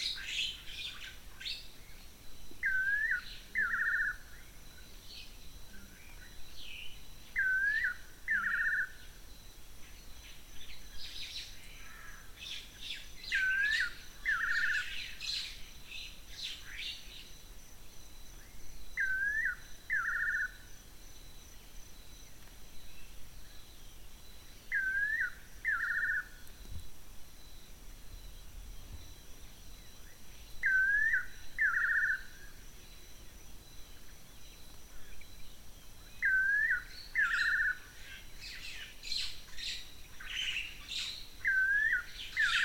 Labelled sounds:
Black-shouldered Nightjar (Caprimulgus nigriscapularis)
- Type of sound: song